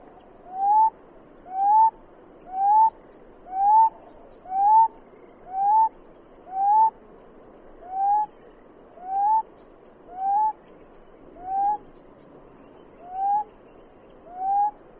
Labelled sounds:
Red-chested Flufftail (Sarothrura rufa)